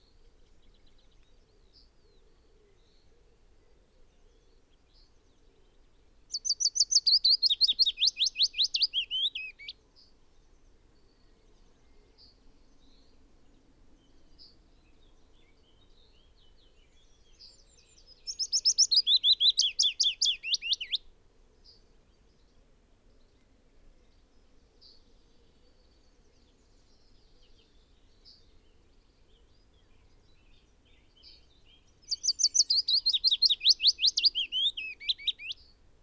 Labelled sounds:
Willow Warbler (Phylloscopus trochilus)
- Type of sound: song